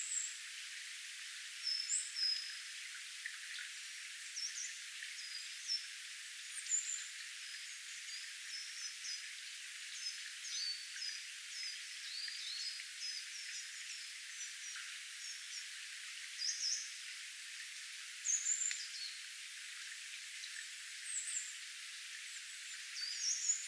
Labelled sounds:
Coal Tit (Periparus ater)
- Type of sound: call